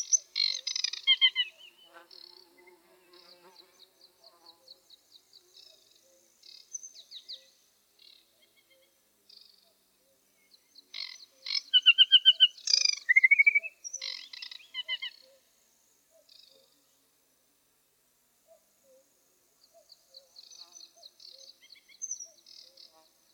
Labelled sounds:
Aquatic Warbler (Acrocephalus paludicola)
- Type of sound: song